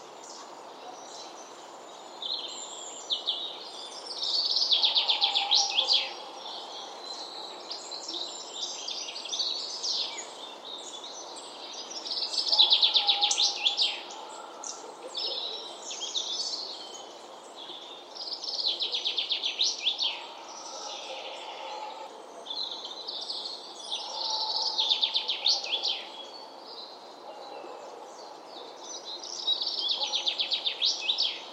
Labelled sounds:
Common Chaffinch (Fringilla coelebs)